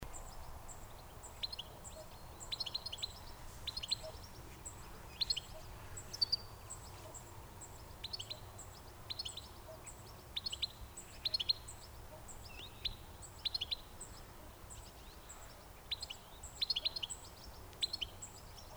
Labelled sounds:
European Goldfinch (Carduelis carduelis)
- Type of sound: call, song
- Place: Bauska, Semigalia, Latvia
- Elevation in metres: 30
- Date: 2014-08-15 05:30